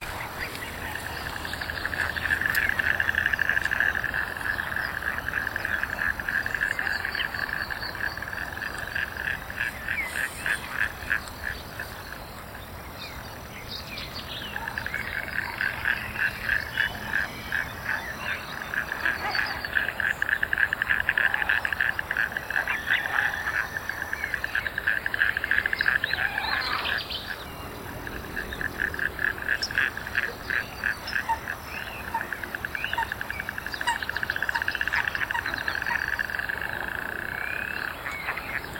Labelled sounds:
White-headed Duck (Oxyura leucocephala)
- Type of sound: song
- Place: Lac de Sidi Bourhaba, Morocco
- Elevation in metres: 10
- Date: 2012-04-24 06:30